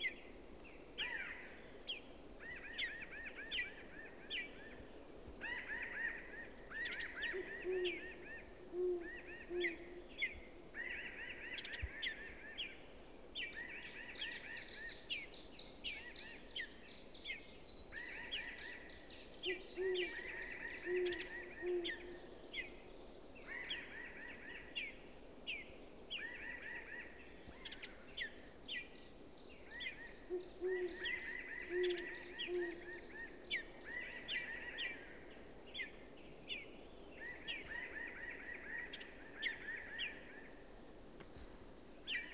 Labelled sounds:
Western Bluebird (Sialia mexicana)